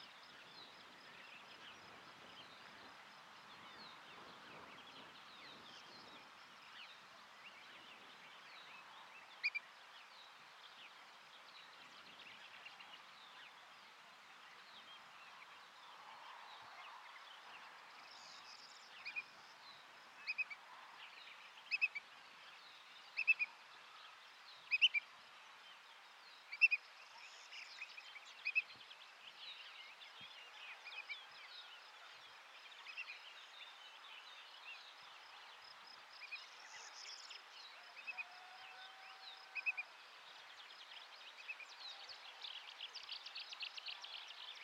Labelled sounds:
Booted Eagle (Hieraaetus pennatus)
- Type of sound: flight call